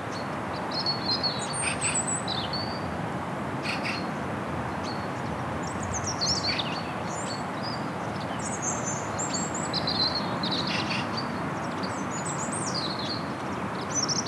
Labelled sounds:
Eurasian Magpie (Pica pica)
- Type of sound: song